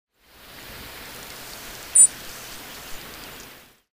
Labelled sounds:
Nelson's Sparrow (Ammospiza nelsoni)
- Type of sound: call
- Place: Tijuana Slough National Wildlife Refuge visitor center, Imperial Beach, San Diego County, California, United States
- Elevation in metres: 0
- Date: 2018-01-03 11:26
- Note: perched in open during really high tide, salt marsh